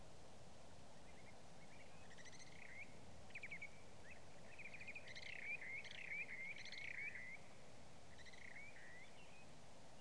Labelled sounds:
Short-billed Dowitcher (Limnodromus griseus)
- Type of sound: call, song
- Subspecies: caurinus
- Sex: male
- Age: adult
- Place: Tagish, Yukon, Canada
- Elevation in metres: 800
- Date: 2022-05-26 22:00
- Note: Flight call among abbreviated segments of song/full song. Known breeding site